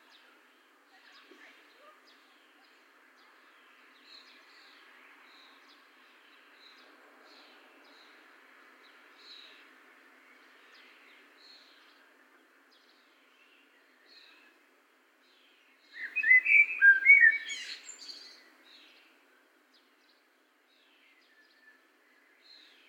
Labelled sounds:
Common Blackbird (Turdus merula)